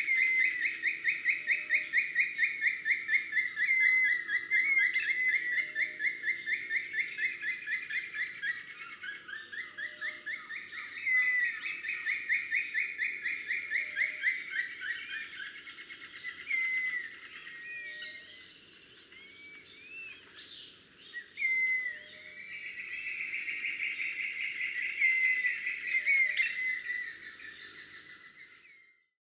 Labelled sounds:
Buff-throated Woodcreeper (Xiphorhynchus guttatus)